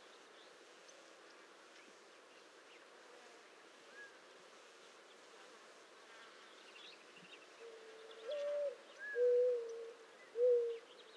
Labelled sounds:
Mourning Dove (Zenaida macroura)
- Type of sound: song